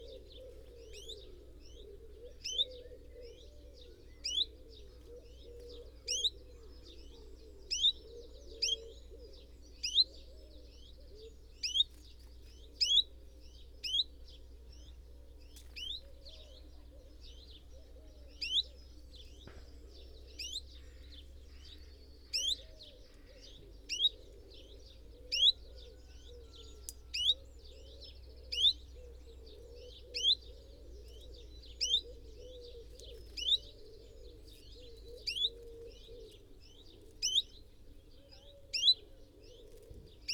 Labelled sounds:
Common Chiffchaff (Phylloscopus collybita)
- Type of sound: call
- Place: Ryedale District (near Helperthorpe), North Yorkshire, England, United Kingdom
- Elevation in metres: 80
- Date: 2016-07-15 05:35